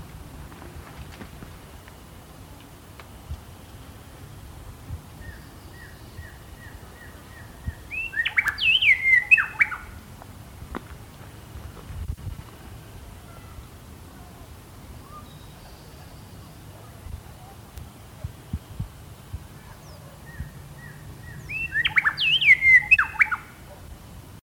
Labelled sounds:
Whiskered Wren (Pheugopedius mystacalis)
- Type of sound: song